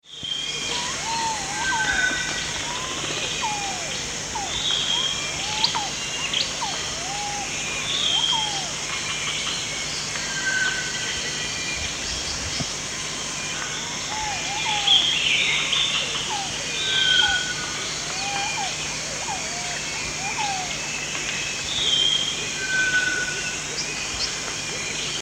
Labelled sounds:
Thick-billed Green Pigeon (Treron curvirostra)
- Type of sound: song
- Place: Malua Forest Reserve, Sabah, Borneo, Malaysia
- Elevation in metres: 240